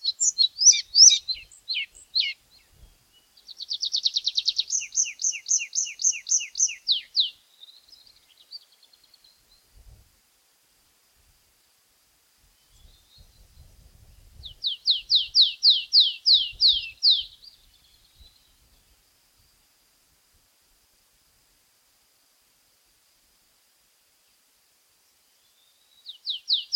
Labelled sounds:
Semicollared Flycatcher (Ficedula semitorquata)
- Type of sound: song